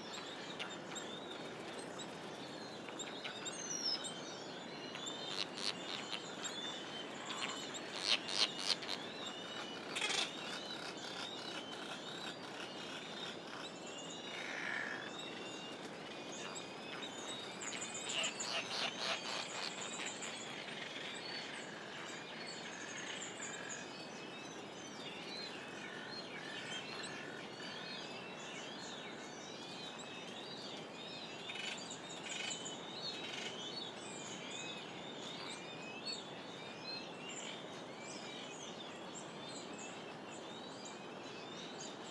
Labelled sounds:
White Tern (Gygis alba)
- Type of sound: call